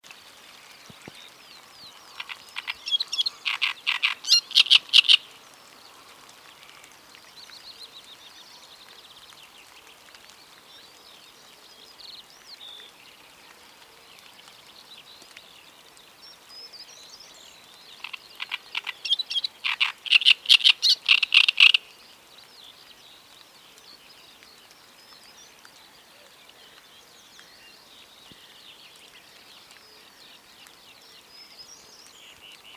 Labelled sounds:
Great Reed Warbler (Acrocephalus arundinaceus)
- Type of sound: song
- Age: adult
- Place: Way N of "Schwedter Querfahrt" from Lock to Oder, Germany
- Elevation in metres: 0
- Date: 2021-05-16 13:46
- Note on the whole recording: Sitting on a small patch dry reed from last year